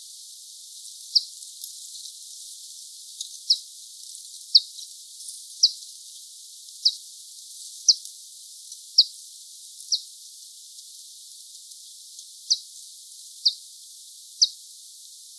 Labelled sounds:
Rufous-collared Sparrow (Zonotrichia capensis)
- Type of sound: call